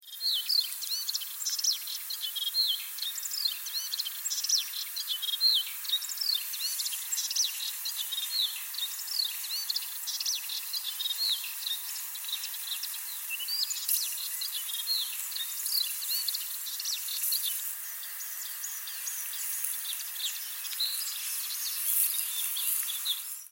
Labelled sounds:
Melodious Warbler (Hippolais polyglotta)
- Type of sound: song
- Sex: male
- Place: Pinhal da Gelfa (near Vila Praia de Âncora), Caminha, Viana do Castelo, Portugal
- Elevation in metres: 10
- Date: 2022-05-21 12:07